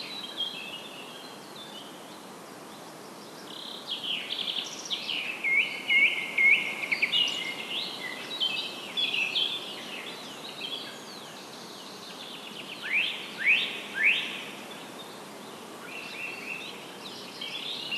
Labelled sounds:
Song Thrush (Turdus philomelos)
- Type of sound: song